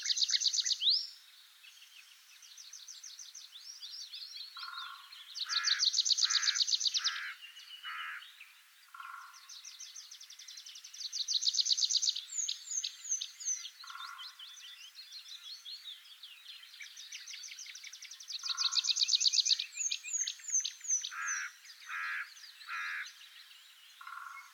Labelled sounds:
Tree Pipit (Anthus trivialis)
- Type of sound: song